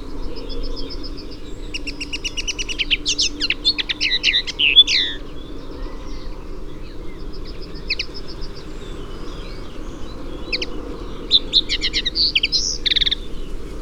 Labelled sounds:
Common Linnet (Linaria cannabina)
- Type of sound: song